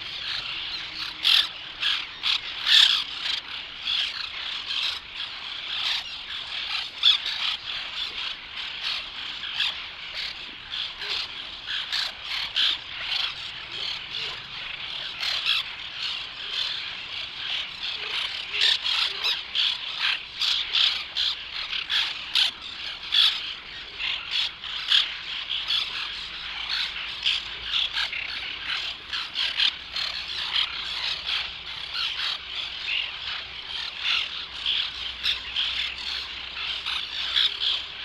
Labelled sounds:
White-winged Tern (Chlidonias leucopterus)
- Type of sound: call